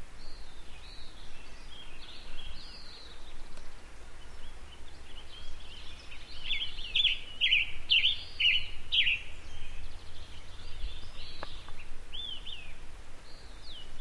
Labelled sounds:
Western Tanager (Piranga ludoviciana)
- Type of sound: song